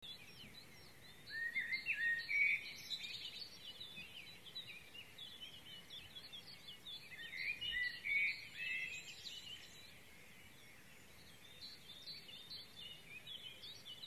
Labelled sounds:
Common Blackbird (Turdus merula)
- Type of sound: song
- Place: la Motte d'Aveillans, France
- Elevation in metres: 870
- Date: 2010-03-10 9:00
- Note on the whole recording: monotonous song : this bird woke me every morning this year